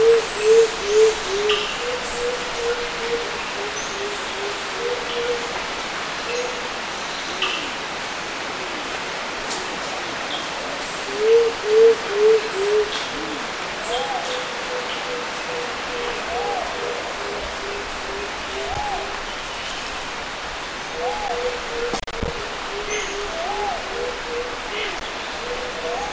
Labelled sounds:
Bay Coucal (Centropus celebensis)
- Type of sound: song